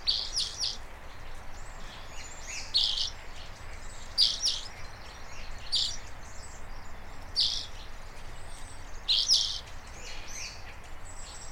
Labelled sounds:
Spotted Towhee (Pipilo maculatus)
- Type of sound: jumbled song